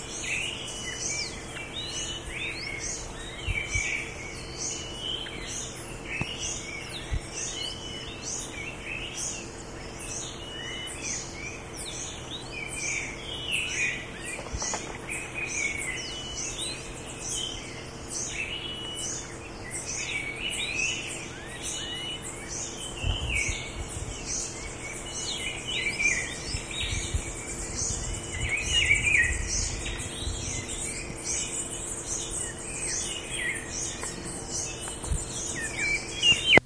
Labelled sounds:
Hooded Mountain Tanager (Buthraupis montana)